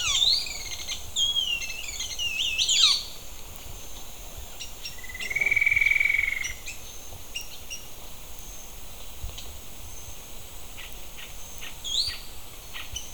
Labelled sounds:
Pink-throated Becard (Pachyramphus minor)
- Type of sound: call
- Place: Tabajos tracks, Sao Gabriel da Cachoeira, Amazonas, Brazil
- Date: 2006-07-24 10:00
- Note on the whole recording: ID certainty 100%. (Archiv. tape 394 side A track 13 seq. A)